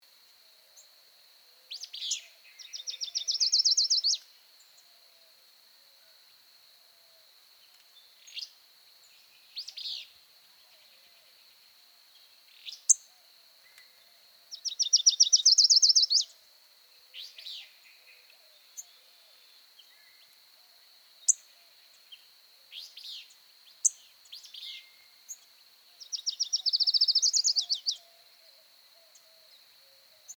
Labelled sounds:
Lucy's Warbler (Leiothlypis luciae)
- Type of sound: call, song
- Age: adult
- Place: Farm Units, Cibola National Wildlife Refuge, La Paz County, Arizona, United States
- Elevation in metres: 70
- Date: 2020-05-12 05:30
- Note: About 5m away in mesquite/cottonwood stand